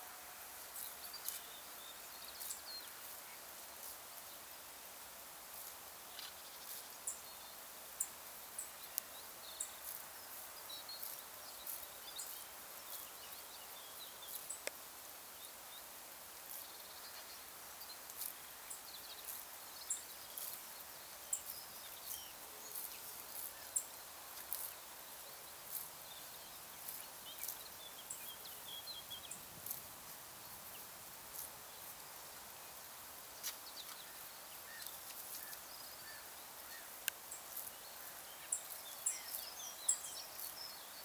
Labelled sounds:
Song Thrush (Turdus philomelos)